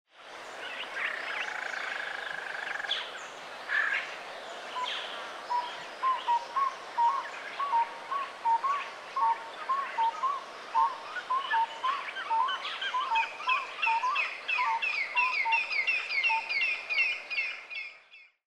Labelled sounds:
Vieillot's Barbet (Lybius vieilloti)
- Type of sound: song
- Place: Tendaba, Kiang Central, Lower River, Gambia
- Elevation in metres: 20
- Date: 2018-06-21 11:00